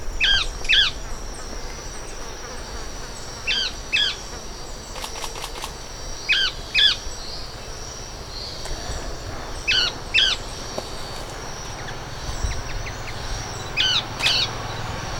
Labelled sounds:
Black-hooded Antwren (Formicivora erythronotos)
- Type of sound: call
- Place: Angra dos Reis, Angra dos Reis, Rio de Janeiro, Brazil
- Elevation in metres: 20
- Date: 2016-12-20 07:30